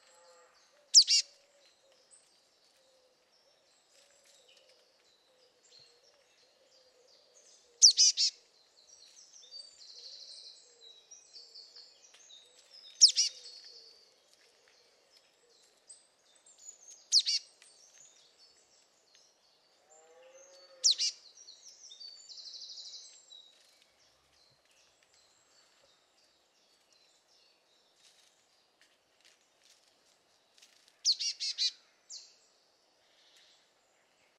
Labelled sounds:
Marsh Tit (Poecile palustris)
- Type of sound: call